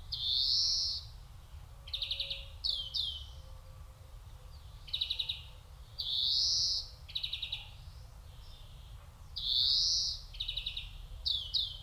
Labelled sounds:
European Greenfinch (Chloris chloris)
- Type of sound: song